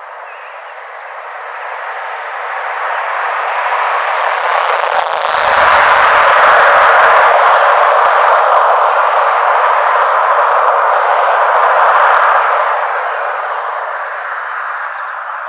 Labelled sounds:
White-throated Sparrow (Zonotrichia albicollis)
- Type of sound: song